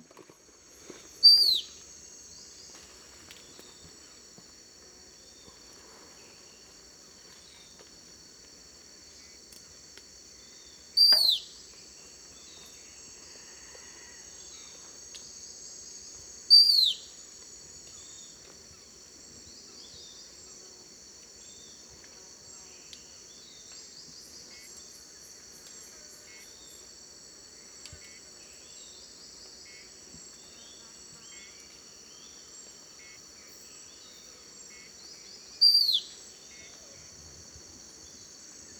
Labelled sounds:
Amazonian Scrub Flycatcher (Sublegatus obscurior)
- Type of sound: call
- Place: Parque Nacional da Amazonia, Itaituba, State of Pará, Brazil
- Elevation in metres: 100
- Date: 2023-06-17 11:00